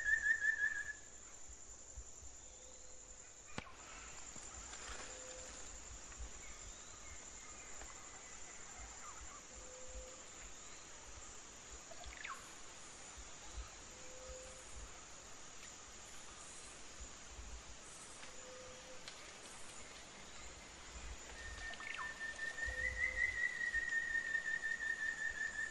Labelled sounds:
Rufous-fronted Antthrush (Formicarius rufifrons)
- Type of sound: song